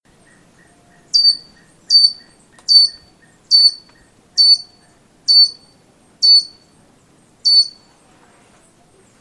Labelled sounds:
Chestnut-naped Antpitta (Grallaria nuchalis)
- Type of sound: call
- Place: Cajamarca, Tolima, Colombia
- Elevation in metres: 3400
- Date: 2013-03-20 12:30
- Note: One bird singing in Chusquea understory at 3200m